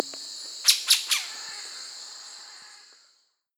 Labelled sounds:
Amazonian Barred Woodcreeper (Dendrocolaptes certhia)
- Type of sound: flight call
- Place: Reserva Natural Palmarí, Rio Javarí, AM, Brazil
- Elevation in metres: 80
- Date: 2019-01-19 10:30
- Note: at an antswarm, same ind. as XC452903